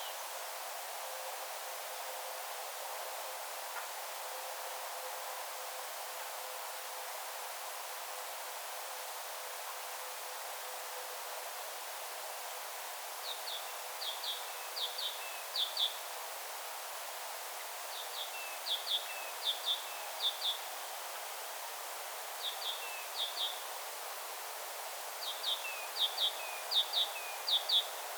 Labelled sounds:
Great Tit (Parus major)
- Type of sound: song